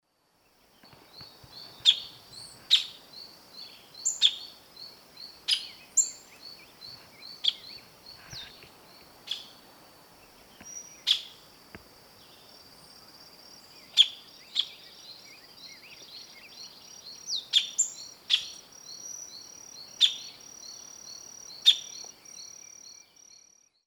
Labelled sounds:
Pacific Hornero (Furnarius cinnamomeus)
- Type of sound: call
- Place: Loja: Macará-Zapotillo road, Ecuador
- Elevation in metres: 600